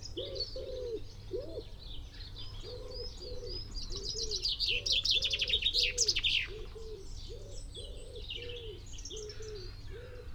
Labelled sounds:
Common Chaffinch (Fringilla coelebs)
- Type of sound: song